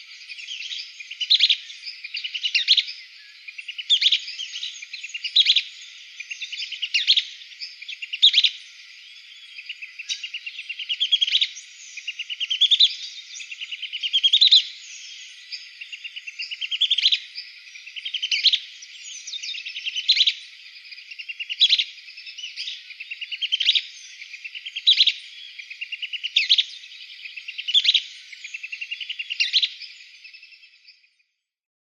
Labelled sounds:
Mouse-colored Tyrannulet (Phaeomyias murina)
- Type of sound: song